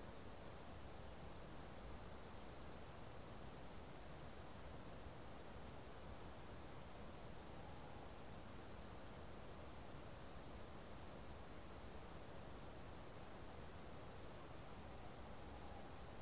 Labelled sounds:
Tawny Owl (Strix aluco)
- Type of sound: song